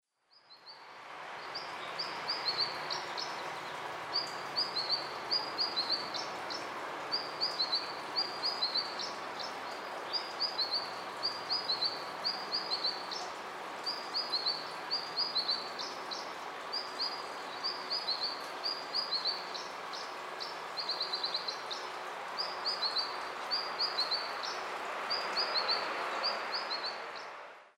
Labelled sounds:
White-throated Honeyeater (Melithreptus albogularis)
- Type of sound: song
- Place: Cairns, Queensland, Australia
- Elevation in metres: 0
- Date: 2015-08-11 06:00